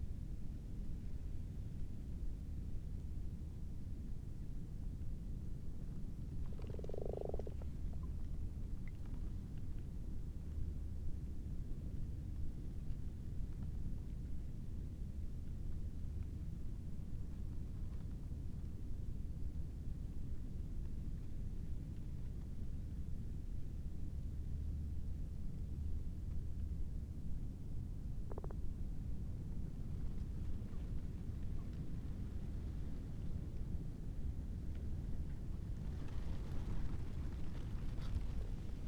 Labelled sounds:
Common Frog (Rana temporaria)
- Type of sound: advertisement call